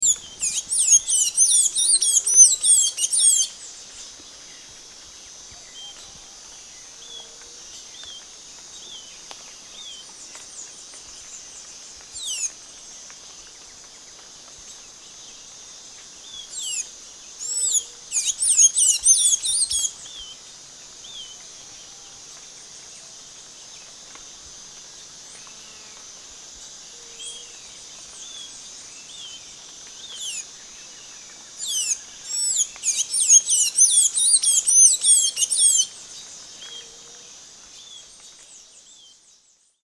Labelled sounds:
Blue-grey Tanager (Thraupis episcopus)
- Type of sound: song
- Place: Saint-Georges, piste de Saut Maripa, French Guiana
- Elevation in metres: 40
- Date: 2011-09-18